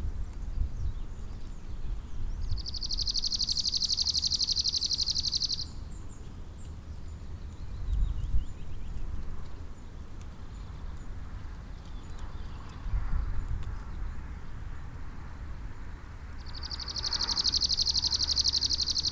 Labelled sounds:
Arctic Warbler (Phylloscopus borealis)
- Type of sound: song